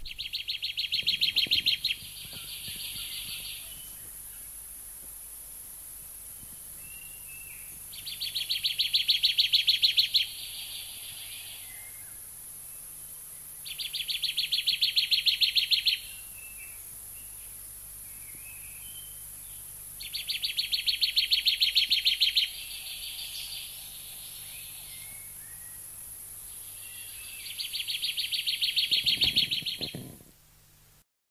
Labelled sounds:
Evergreen Forest Warbler (Bradypterus lopezi)
- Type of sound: song
- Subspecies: usambarae
- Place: Ndundulu, Udzungwa Mts, Iringa Region, Tanzania
- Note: Fast song form - but typical. Two individuals. According to Kennerley&Pearson (2010) (fantastic book - highly recommendable) the subspecies in the eastern arc and therefore also in Kisinga R. FR is usambarae - like in Mackworth-Praed&Grant